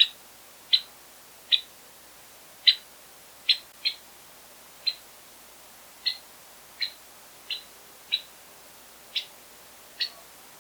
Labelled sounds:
Nuttall's Woodpecker (Dryobates nuttallii)
- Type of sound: call